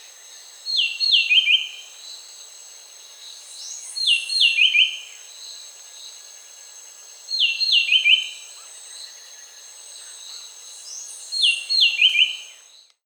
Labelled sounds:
White-breasted Wood Wren (Henicorhina leucosticta)
- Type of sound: song
- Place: Mana Dulce, Cundinamarca, Colombia
- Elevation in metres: 380
- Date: 2020-03-24 18:00
- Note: after playback of ist own song XC538033